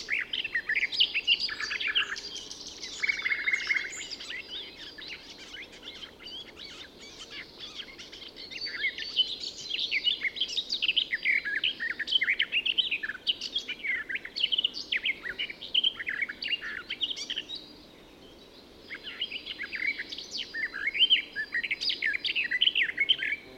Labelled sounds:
Garden Warbler (Sylvia borin)
- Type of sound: song